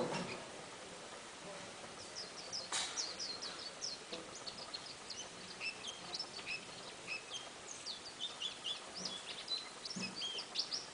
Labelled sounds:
Swinhoe's White-eye (Zosterops simplex)
- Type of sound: song